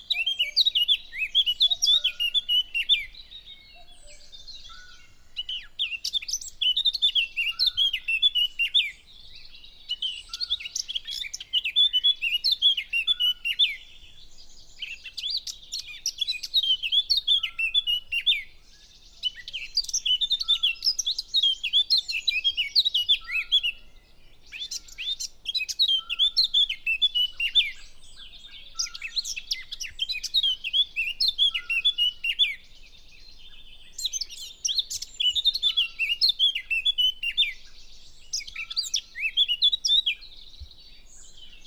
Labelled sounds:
Eurasian Blackcap (Sylvia atricapilla)
- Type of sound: song